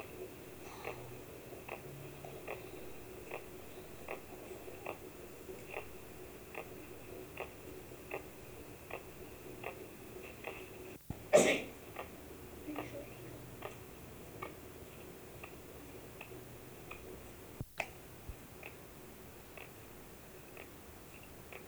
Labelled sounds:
Poecilimon inflatus